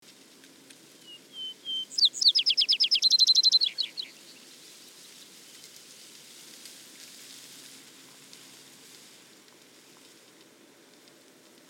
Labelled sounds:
Vesper Sparrow (Pooecetes gramineus)
- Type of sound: song
- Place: Grey Cloud Dunes SNA, Washington, Minnesota, United States
- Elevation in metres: 220
- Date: 2014-04-18 11:32